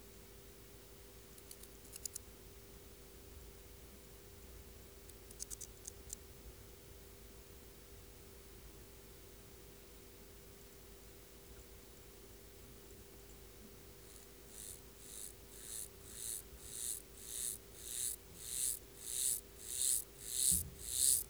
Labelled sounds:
Mottled Grasshopper (Myrmeleotettix maculatus)